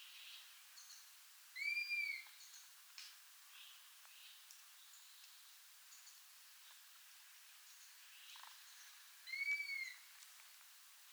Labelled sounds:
Dusky-capped Flycatcher (Myiarchus tuberculifer)
- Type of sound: call